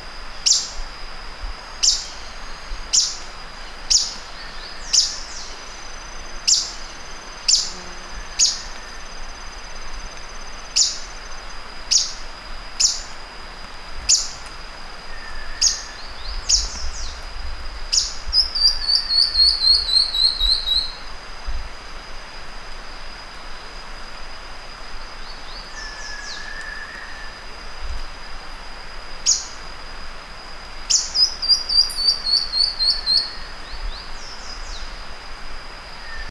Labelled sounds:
Dusky Leaftosser (Sclerurus obscurior)